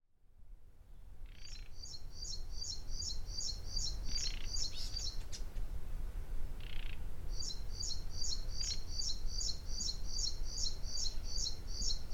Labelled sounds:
Graceful Prinia (Prinia gracilis)
- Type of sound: song
- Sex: male
- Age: adult
- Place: Wadi Dahna, Saudi Arabia
- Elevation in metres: 2300
- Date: 2022-08-18 09:00
- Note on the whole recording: Song from bird in vegetation above dry riverbed. Also quiet churrs of a hidden White-throated Robin